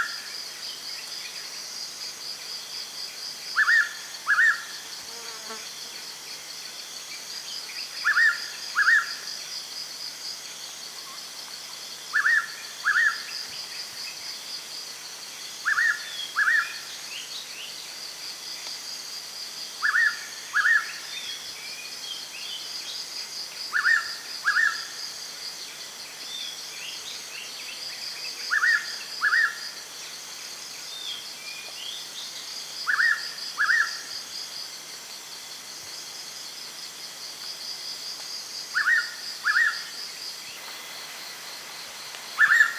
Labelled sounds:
Blue-winged Pitta (Pitta moluccensis)
- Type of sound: song